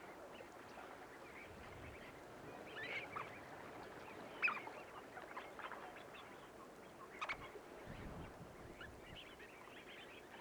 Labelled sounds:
Dunlin (Calidris alpina)